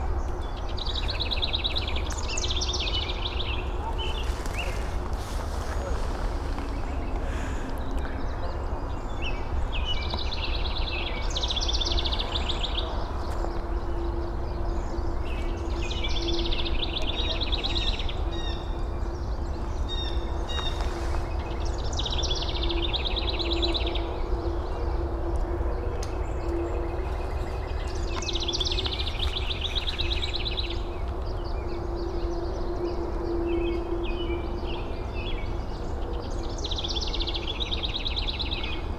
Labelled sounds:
House Wren (Troglodytes aedon)
- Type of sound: song
- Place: Haldimand (near York), Haldimand County, Ontario, Canada
- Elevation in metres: 180
- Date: 2016-05-11 08:00
- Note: Recorded by Khayam. House Wren with Cedar Waxwing in background